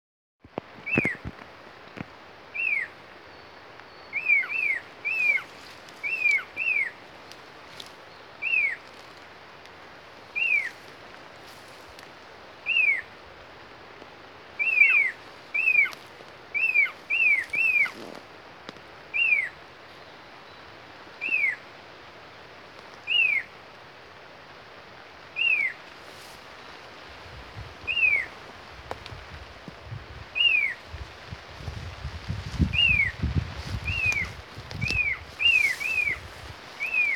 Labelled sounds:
Ocellated Tapaculo (Acropternis orthonyx)
- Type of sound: call, song
- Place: Filo de Hambre - San Francisco, Putumayo, Colombia
- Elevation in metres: 2200
- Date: 2016-05-17 09:30
- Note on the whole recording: Una pareja en borde de bosque